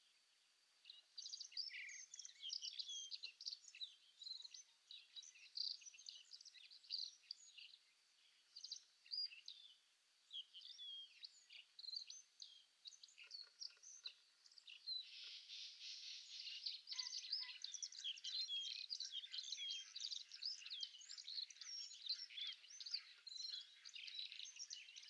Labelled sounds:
Black-faced Bunting (Emberiza spodocephala)
- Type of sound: subsong